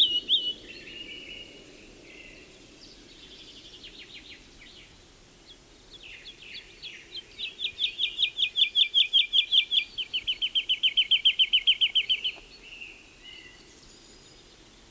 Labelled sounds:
Woodlark (Lullula arborea)
- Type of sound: song